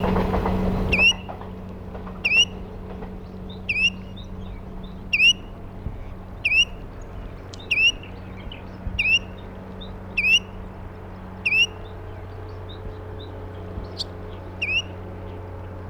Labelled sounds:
Spotted Redshank (Tringa erythropus)
- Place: 田寮洋, New Taipei City, Taiwan
- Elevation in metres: 10
- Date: 2024-03-10 13:24